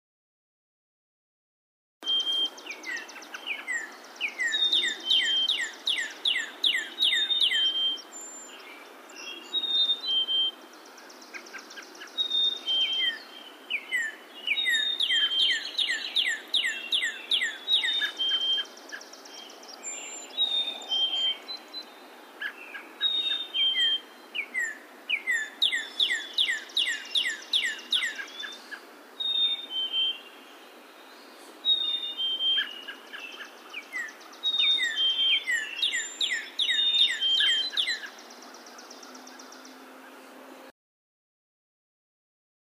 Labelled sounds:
Black-capped Chickadee (Poecile atricapillus)
- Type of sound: song
- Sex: male
- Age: adult
- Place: City of Jamestown, Chautauqua County, New York, United States
- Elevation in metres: 460
- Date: 2023-04-16 06:00
- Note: Light Noise Reduction Used. High Pass Filter Used at 250 hZ, Normalized to -3dB. Background Species: American Robin, American Crow, Northern Cardinal